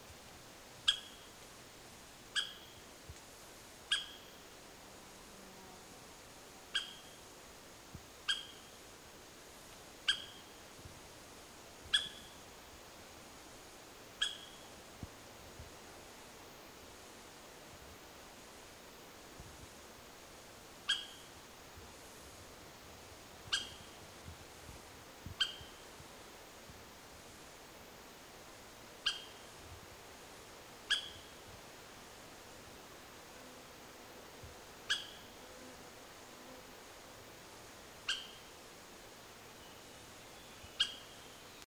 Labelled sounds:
Lineated Woodpecker (Dryocopus lineatus)
- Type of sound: call